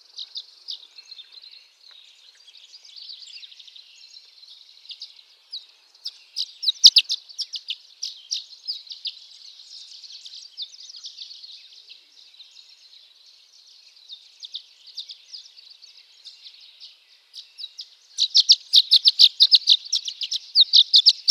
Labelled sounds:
Violet-green Swallow (Tachycineta thalassina)
- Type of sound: dawn song